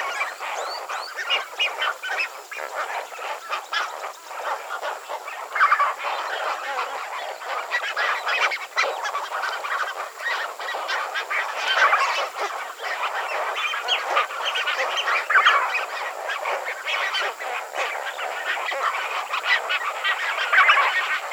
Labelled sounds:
Lesser Flamingo (Phoeniconaias minor)
- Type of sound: call